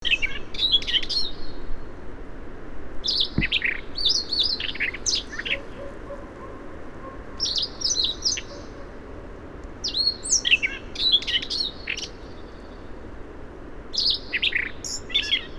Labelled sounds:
Siberian Rubythroat (Calliope calliope)
- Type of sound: song
- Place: Irkutsky District, Irkutskaya oblast, Russian Federation
- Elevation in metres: 550
- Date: 2011-05-30 04:30